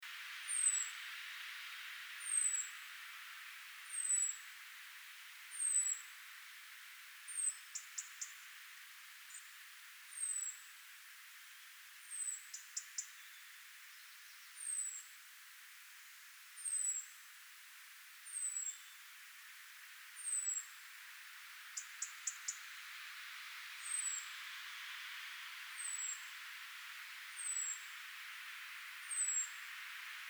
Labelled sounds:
European Robin (Erithacus rubecula)
- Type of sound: alarm call, call
- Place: Mortel, Mook en Middelaar, Limburg, Netherlands
- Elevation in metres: 20
- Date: 2020-11-27 07:07